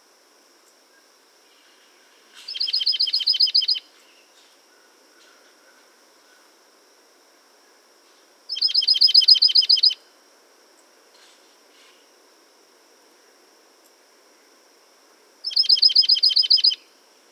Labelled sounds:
Dark-eyed Junco (Junco hyemalis)
- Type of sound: song